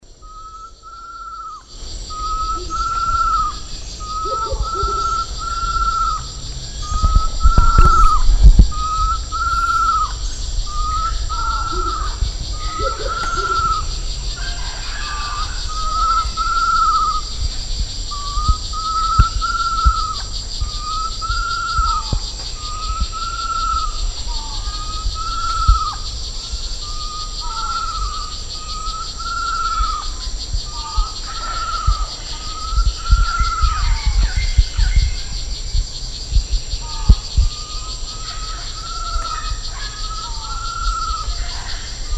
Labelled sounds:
Great Tinamou (Tinamus major)
- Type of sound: song
- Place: La Selva Biological Station, Sarapiqui, Heredia, Costa Rica
- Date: 2009-07-08 6:09